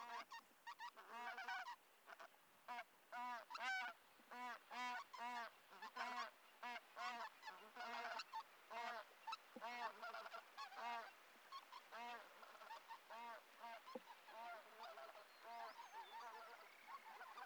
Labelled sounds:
Greater White-fronted Goose (Anser albifrons)
- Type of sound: call
- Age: adult
- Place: Toolik Field Station, North Slope, Alaska, United States
- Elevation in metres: 750
- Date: 2021-06-06 09:30